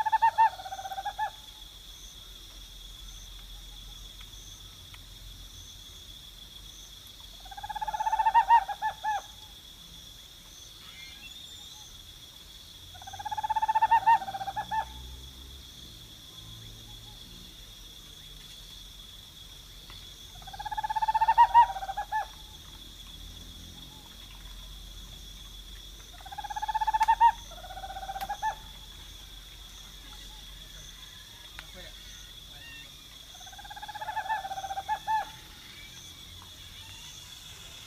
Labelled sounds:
Tropical Screech Owl (Megascops choliba)